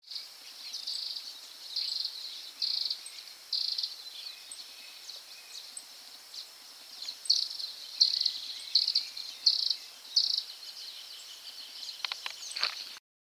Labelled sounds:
Common Tody-Flycatcher (Todirostrum cinereum)
- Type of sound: song
- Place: Belo Oriente, Minas Gerais, Brazil
- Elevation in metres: 260
- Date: 2013-10-06 12:00